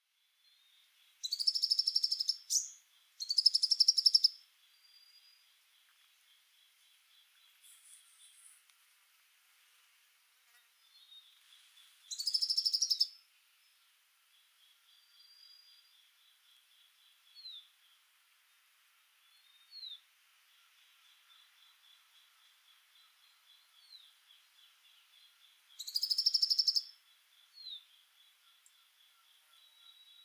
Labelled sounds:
Green-tailed Sunbird (Aethopyga nipalensis)
- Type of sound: call
- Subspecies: blanci
- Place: Phou Sam Soum, Xiangkhouang, Laos
- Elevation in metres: 2400
- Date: 2022-04-09 10:45